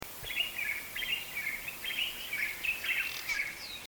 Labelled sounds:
Common Bulbul (Pycnonotus barbatus)
- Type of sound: call?
- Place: Tafraoute, Anti-Atlas, Morocco
- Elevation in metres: 1050
- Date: 2009-02-17 09:00